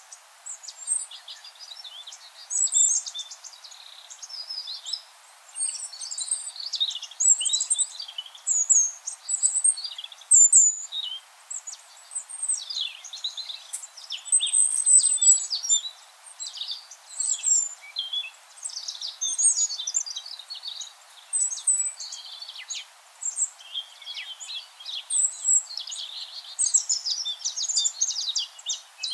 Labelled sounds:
European Robin (Erithacus rubecula)